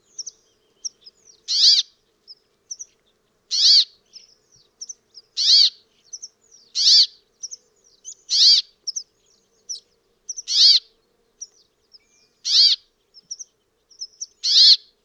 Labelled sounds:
Brambling (Fringilla montifringilla)
- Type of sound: call
- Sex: female
- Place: Särvvålen, Storsjö, Härjedalen, Sweden
- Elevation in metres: 900
- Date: 2020-07-17 05:46
- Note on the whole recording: Recorded: General observations: Mountain birches grow close to a small lake on an alpine moor. A female brambling calls from a twig in one of the birches. Other distinguishable species: Sound classification and rendering: NatureGuides, 2020, Birds of Western Palearctic, AppStore; Svensson, Mullarney and Zetterström, 2009, Collins Bird Guide, Second Edition, HarperCollinsPublishers. Recording equipment: Dodotronic Hi-sound Stereo AOL Parabolic Microphone, Olympus LS-P4 Recorder